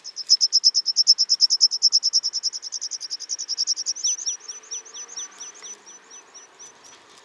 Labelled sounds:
Water Pipit (Anthus spinoletta)
- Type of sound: song
- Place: Le Reposoir, Haute-Savoie, Auvergne-Rhône-Alpes, France
- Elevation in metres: 1800
- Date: 2020-06-06 17:00